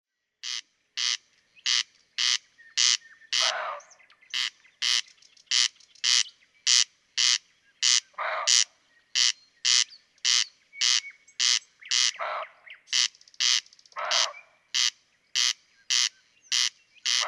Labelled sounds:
Corn Crake (Crex crex)
- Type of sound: song
- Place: Dvietes paliene, Ilūkstes novads, Latvia
- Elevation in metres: 90
- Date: 2011-06-02 01:45